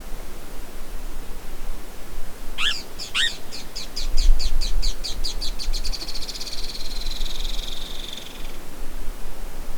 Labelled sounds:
Short-billed Canastero (Asthenes baeri)
- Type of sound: Call-descendent song
- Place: Reserva Provincial Divisadero Largo, Mendoza, Argentina
- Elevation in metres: 1020
- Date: 2024-03-28 16:27